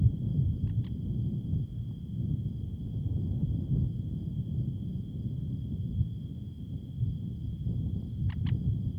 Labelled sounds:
Common Moorhen (Gallinula chloropus)
- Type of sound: flight call
- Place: Vale Gonçalinho, Castro Verde, Beja, Portugal
- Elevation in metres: 190